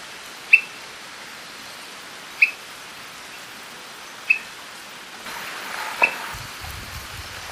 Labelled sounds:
Brown-crested Flycatcher (Myiarchus tyrannulus)
- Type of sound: call
- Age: adult
- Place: Setor Samambaia, mata seca, perto da UFG-Agronomia, Goiânia-Goiás, Brazil
- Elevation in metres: 750
- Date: 2020-04-28 10:38